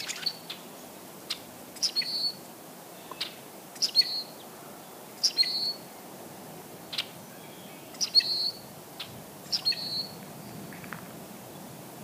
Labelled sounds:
Rusty Blackbird (Euphagus carolinus)